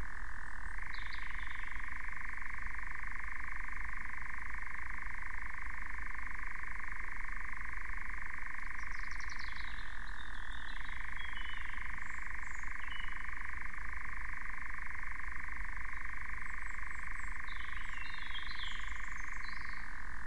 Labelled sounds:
European Nightjar (Caprimulgus europaeus)